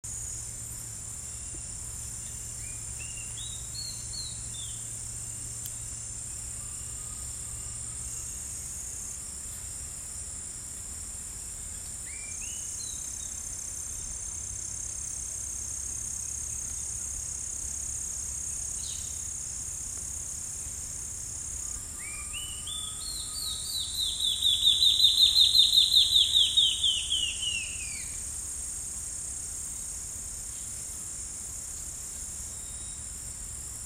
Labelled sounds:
Olivaceous Woodcreeper (Sittasomus griseicapillus)
- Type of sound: call, song
- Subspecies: amazonus
- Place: Centro de Investigación y Conservación de Río Los Amigos (CICRA), Peru
- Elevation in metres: 260
- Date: 2018-08-12 15:30